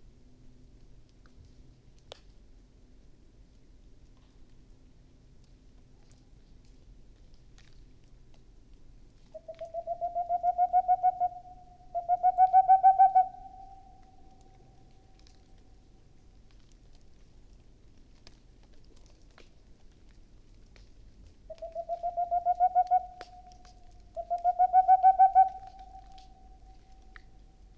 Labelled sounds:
Boreal Owl (Aegolius funereus)
- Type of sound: song